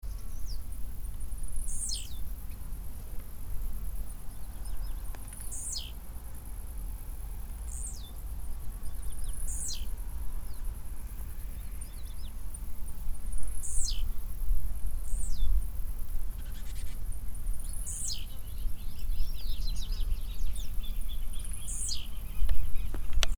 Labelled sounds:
Blue-black Grassquit (Volatinia jacarina)
- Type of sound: song
- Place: Botucatu, São Paulo, Brazil
- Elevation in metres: 850
- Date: 2017-02-04 11:00